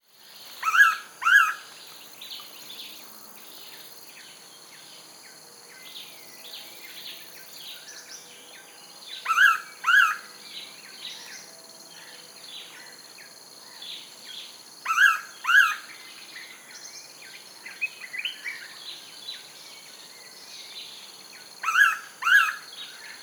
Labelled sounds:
Mangrove Pitta (Pitta megarhyncha)
- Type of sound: song
- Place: Sungai Melayu (near Danga Bay), Johor, Malaysia
- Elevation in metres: 0
- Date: 2023-12-17 08:30